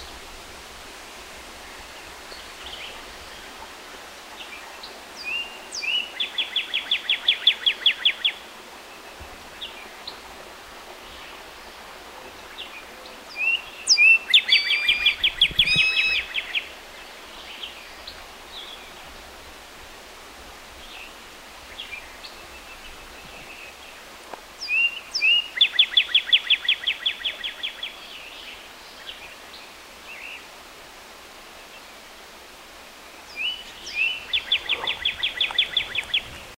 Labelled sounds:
Northern Cardinal (Cardinalis cardinalis)
- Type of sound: song